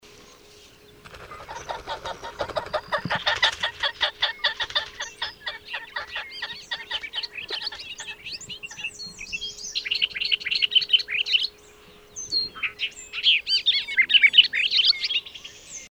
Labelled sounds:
Common Pheasant (Phasianus colchicus)
- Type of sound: call, song
- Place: Bowdoin National Wildlife Refuge, Phillips Co., Montana, United States
- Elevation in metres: 600
- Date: 2014-06-06 05:18